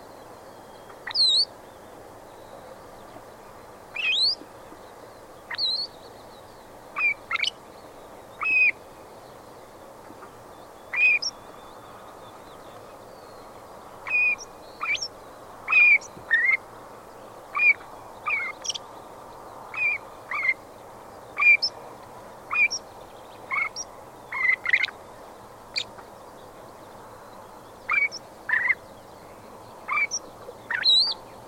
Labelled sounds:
Great Grey Shrike (Lanius excubitor)
- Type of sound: song